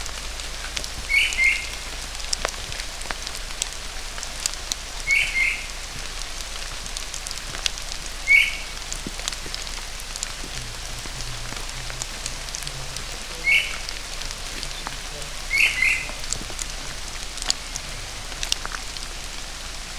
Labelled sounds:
Greater Necklaced Laughingthrush (Pterorhinus pectoralis)
- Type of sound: call
- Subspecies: picticollis
- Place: Emei Feng, Fujian, China
- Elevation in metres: 950
- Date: 2017-04-26 15:30